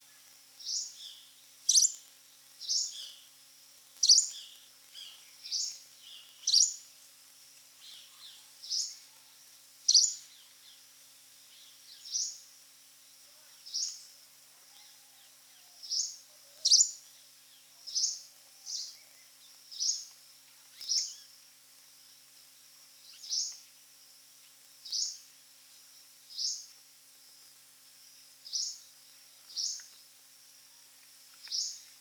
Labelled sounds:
Greenish Warbler (Phylloscopus trochiloides)
- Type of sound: call
- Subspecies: viridanus
- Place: Sauraha, central region, Nepal
- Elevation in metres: 180
- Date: 1987-01-12 11:30
- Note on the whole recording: calls of two birds